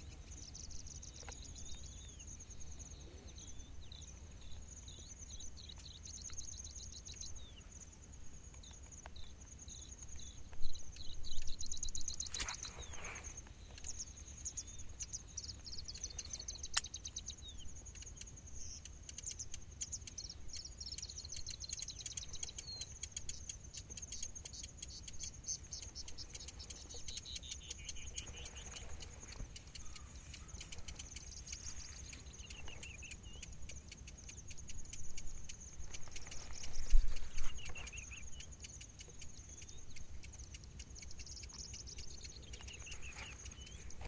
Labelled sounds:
Singing Bush Lark (Mirafra cantillans)
- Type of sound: song